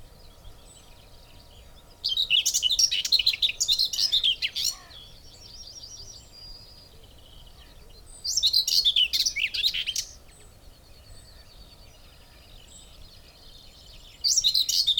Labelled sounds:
Common Whitethroat (Curruca communis)
- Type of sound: song